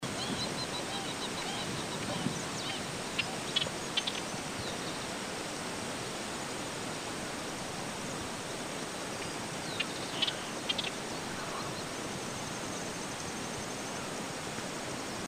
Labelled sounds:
Ticking Doradito (Pseudocolopteryx citreola)
- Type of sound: song
- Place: Estancia El Potrero, Gualeguaychu, Entre Rios, Argentina